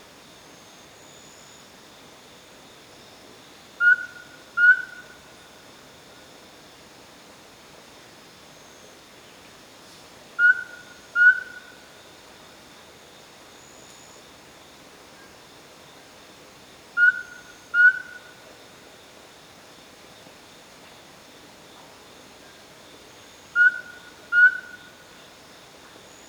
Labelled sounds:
Mountain Scops Owl (Otus spilocephalus)
- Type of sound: song
- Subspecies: hambroecki
- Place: Taiwan, 屏東縣, Taiwan Province
- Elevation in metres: 220
- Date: 2015-11-16 21:00